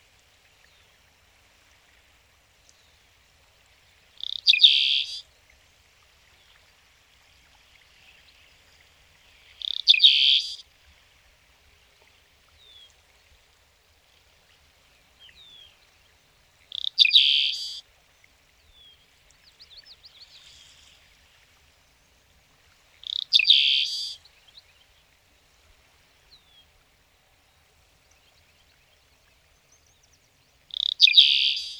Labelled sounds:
Seaside Sparrow (Ammospiza maritima)
- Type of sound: song